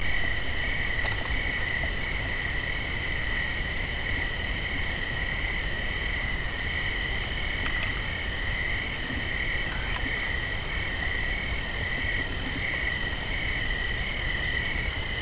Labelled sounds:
Northern Pygmy Owl (Glaucidium californicum)
- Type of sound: begging call, call
- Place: PDT United States Winston Springs, San Gabriel Mountains, Los Angeles County, California
- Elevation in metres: 1980
- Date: 2012-08-02 20:30